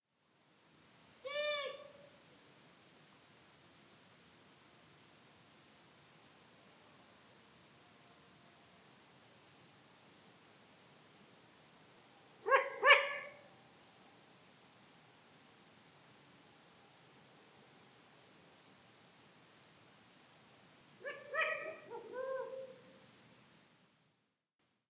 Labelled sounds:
Long-eared Owl (Asio otus)
- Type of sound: call, song
- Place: Holmnäs, Umeå, Västerbottens län, Sweden
- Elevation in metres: 70
- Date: 2022-03-11 23:00